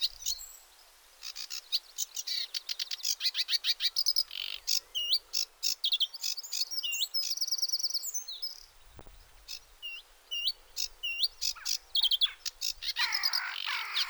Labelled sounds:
Sedge Warbler (Acrocephalus schoenobaenus)
- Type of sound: song